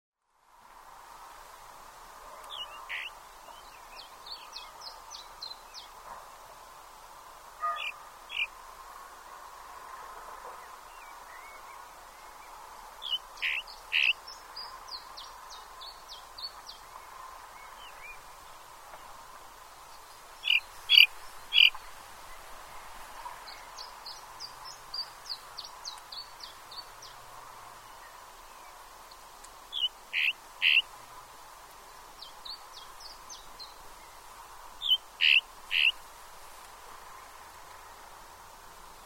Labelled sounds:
Ring Ouzel (Turdus torquatus)
- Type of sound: call
- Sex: male
- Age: adult
- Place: Stepantsminda - south east side, Georgia
- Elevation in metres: 1800
- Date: 2022-05-13 10:30